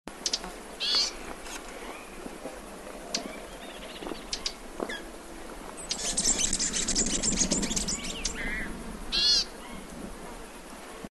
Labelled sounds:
Masked Gnatcatcher (Polioptila dumicola)
- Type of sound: call
- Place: PN Tte Enciso, Dpto Boquerón, Paraguay
- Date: 2007-10-11
- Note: two types of calls. score for 'dehh'